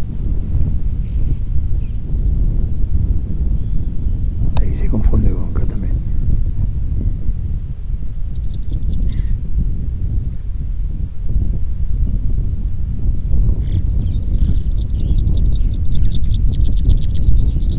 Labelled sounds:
Greater Yellow Finch (Sicalis auriventris)
- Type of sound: song